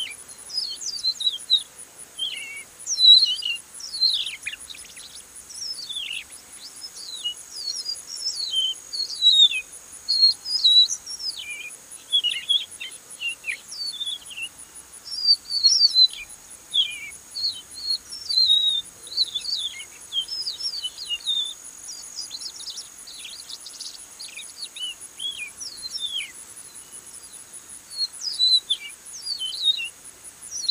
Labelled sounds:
Eastern Meadowlark (Sturnella magna)
- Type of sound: song